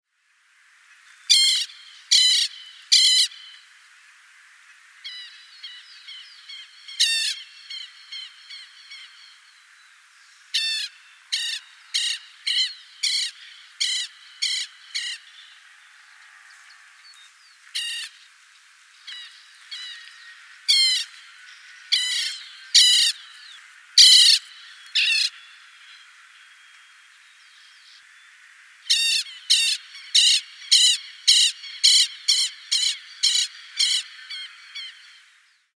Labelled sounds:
Southern Lapwing (Vanellus chilensis)
- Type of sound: song
- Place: Punta Arenas, Tierra del Fuego, XII Region, Chile
- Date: 1999-11-13